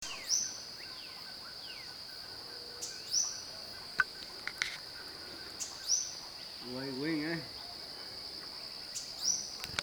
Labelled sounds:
White-winged Tanager (Piranga leucoptera)
- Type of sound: call
- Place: Reserva de Vida Silvestre El Armado, Olancho, Honduras
- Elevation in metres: 1800
- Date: 2017-08-17 06:30